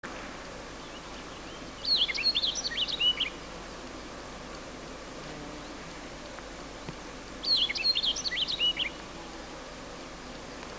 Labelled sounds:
Rustic Bunting (Emberiza rustica)
- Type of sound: song
- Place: Khonuu, Momskiy Natsional'nyy Ulus, Respublika Sakha (Yakutiya), Russian Federation
- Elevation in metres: 200
- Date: 2021-06-04 23:30